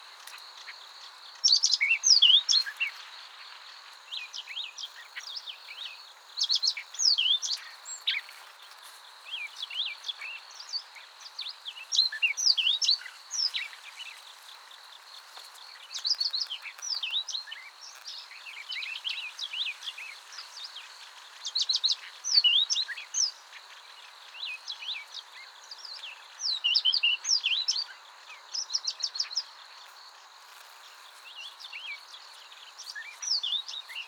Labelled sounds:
Siberian Rubythroat (Calliope calliope)
- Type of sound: subsong
- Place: Shek Wu Wai, New Territories, Hong Kong, China
- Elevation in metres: 10
- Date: 2020-11-13 08:30